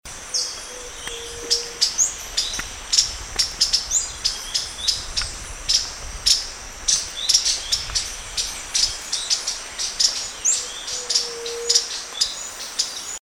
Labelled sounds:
Dusky-faced Tanager (Mitrospingus cassinii)
- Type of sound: call
- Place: Panama Torti, San Francisco Nature Reserve, Panama
- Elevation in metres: 320
- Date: 2012-07-22 07:30